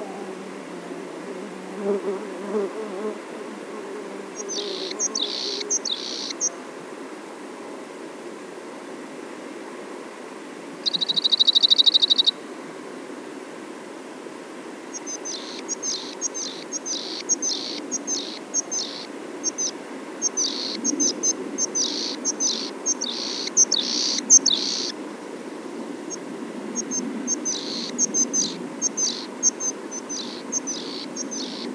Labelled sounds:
Rock Wren (Salpinctes obsoletus)
- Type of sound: call